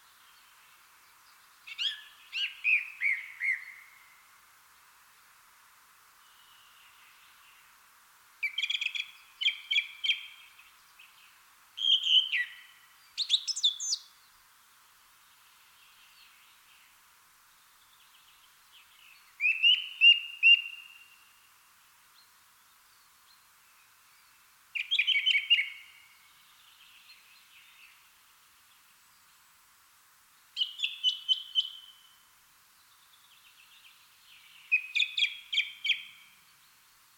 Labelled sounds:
Song Thrush (Turdus philomelos)
- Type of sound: song